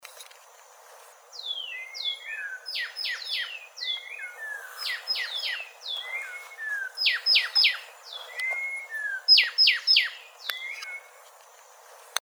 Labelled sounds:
Coraya Wren (Pheugopedius coraya)
- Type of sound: song
- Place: Finca El Danubio, Morelia (Caquetá), Colombia
- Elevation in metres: 400
- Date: 2020-10-17 09:30